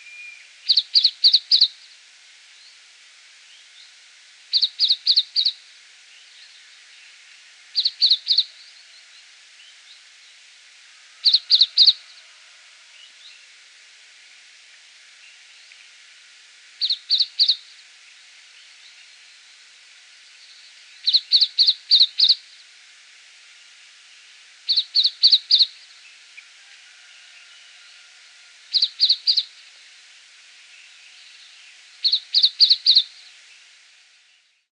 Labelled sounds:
Masked Gnatcatcher (Polioptila dumicola)
- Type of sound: song